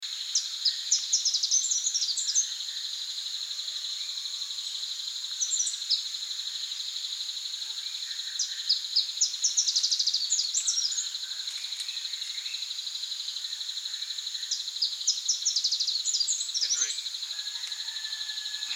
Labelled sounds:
Purple-banded Sunbird (Cinnyris bifasciatus)
- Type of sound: song
- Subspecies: microrhynchus
- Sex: male
- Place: Amani Mountain Reserve, Tanga, Tanzania
- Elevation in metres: 1100
- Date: 2017-10-16 06:48
- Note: Same bird as XC429876